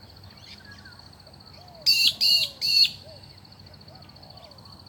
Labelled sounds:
Magpie-lark (Grallina cyanoleuca)
- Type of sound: call
- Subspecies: cyanoleuca
- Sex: male
- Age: adult
- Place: Aspley, Brisbane City, Queensland, Australia
- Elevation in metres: 30
- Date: 2020-01-28 06:21
- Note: single bird calling (? in alarm, bird moving way quickly from perch at approach of recordist)